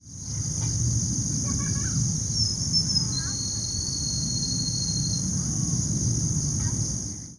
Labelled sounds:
Grey-throated Babbler (Stachyris nigriceps)
- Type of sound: song
- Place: Green Tara Valley View Cottage, Nepal
- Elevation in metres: 1700
- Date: 2019-07-17 10:00
- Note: Singing in thick undergrowth near a small stream